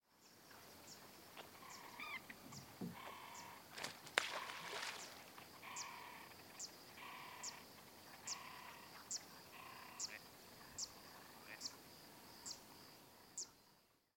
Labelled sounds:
Great Crested Grebe (Podiceps cristatus)
- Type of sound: call
- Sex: female, male
- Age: adult
- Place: Alter do Chão (near Cabeço de Vide), Alter do Chão, Portalegre, Portugal
- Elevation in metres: 200
- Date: 2021-04-17 18:30